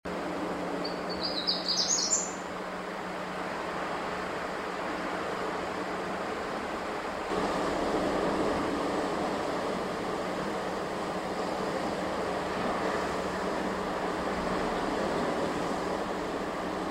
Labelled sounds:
Anjouan Sunbird (Cinnyris comorensis)
- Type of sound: song
- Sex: male
- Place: Ouani, Anjouan, Comoros
- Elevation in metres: 600
- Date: 2014-12-11 05:00
- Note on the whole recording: Singing from a hibiscus bush in the hotel garden at dawn